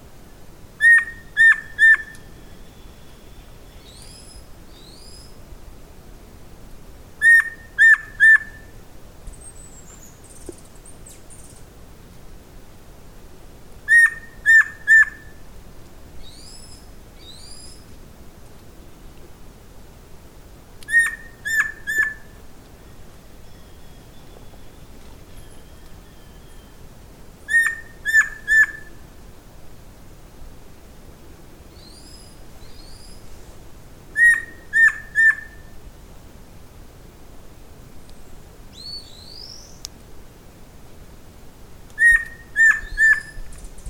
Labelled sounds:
Red-and-white Antpitta (Grallaria erythroleuca)
- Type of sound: song